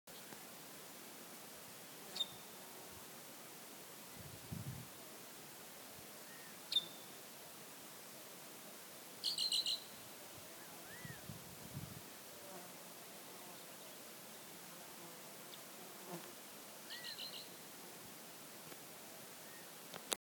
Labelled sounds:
Red-winged Blackbird (Agelaius phoeniceus)
- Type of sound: flight call
- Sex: male
- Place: Cibola National Wildlife Refuge, Cibola, Arizona, United States
- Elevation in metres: 70
- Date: 2013-06-10 07:00
- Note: Bird was flying over so volume of call fades as it gets farther away